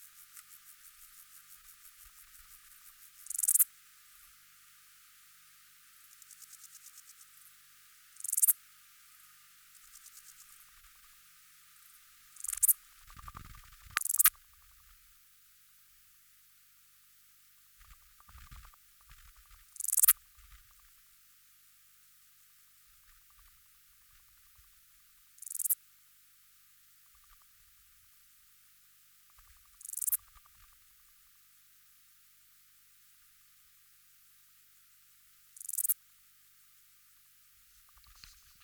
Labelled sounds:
Zapatero's Saddle Bush-cricket (Albarracinia zapaterii)
- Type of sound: calling song
- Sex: male
- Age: adult
- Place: Granada, Puerto de Pinar, Sierra e Segura, südöstl. Santiago de la Espada, Spain
- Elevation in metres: 1550
- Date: 1980-09-18 12:15
- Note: Filename: edza8026.wav; light: sun; tape no.: U20/80g; oder CH2025